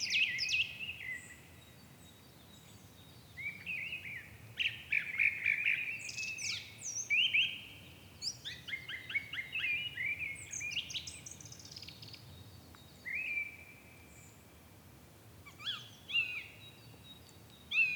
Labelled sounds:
Song Thrush (Turdus philomelos)
- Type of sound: song